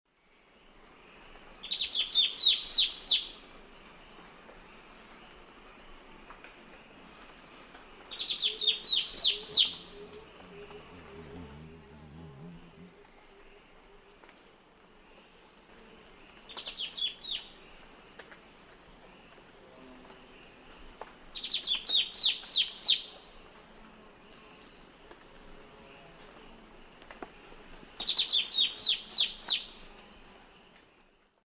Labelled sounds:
Black-throated Antbird (Myrmophylax atrothorax)
- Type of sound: song
- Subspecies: tenebrosa
- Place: Sucumbíos: 'Sacha Lodge', n bank Río Napo, Ecuador
- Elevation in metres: 220